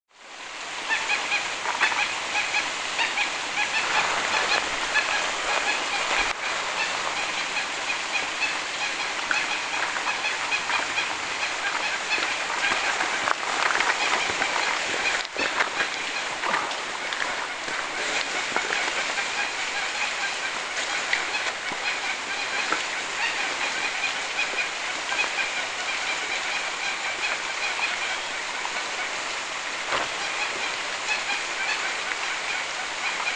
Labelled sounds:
Grey-breasted Mountain Toucan (Andigena hypoglauca)
- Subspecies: hypoglauca
- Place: Tenerife, Valle del Cauca, Colombia
- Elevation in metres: 2800
- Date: 2020-12-03 08:00